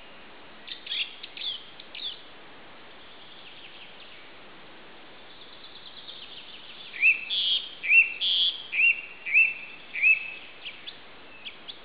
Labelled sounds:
Song Thrush (Turdus philomelos)